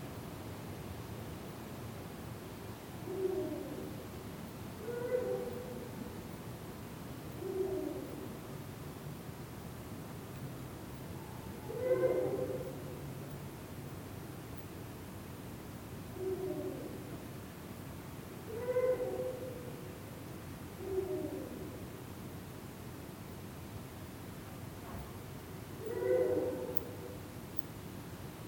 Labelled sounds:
Eurasian Eagle-Owl (Bubo bubo)